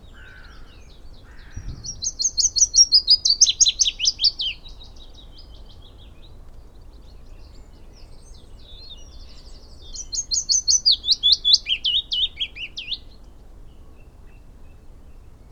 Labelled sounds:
Willow Warbler (Phylloscopus trochilus)
- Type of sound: song